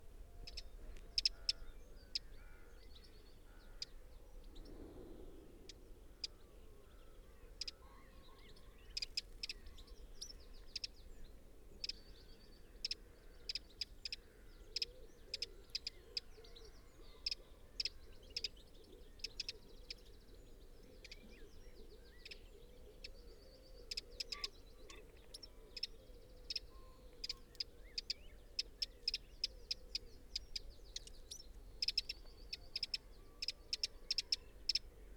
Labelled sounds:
Eurasian Wren (Troglodytes troglodytes)
- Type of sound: call, song
- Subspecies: troglodytes
- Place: Ryedale District, (near Helperthorpe), North Yorkshire, England, United Kingdom
- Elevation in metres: 80
- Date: 2021-04-25 07:11